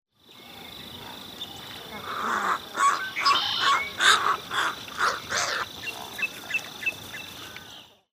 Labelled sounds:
Little Blue Heron (Egretta caerulea)
- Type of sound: flight call
- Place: Viera Wetlands, Florida, United States
- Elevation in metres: 10
- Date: 2017-02-26 06:31